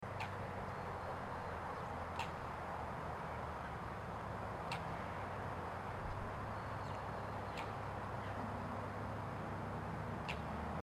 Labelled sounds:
Eurasian Coot (Fulica atra)
- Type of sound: call
- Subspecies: australis
- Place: Parkville, Victoria, Australia
- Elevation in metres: 20
- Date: 2014-05-17 10:00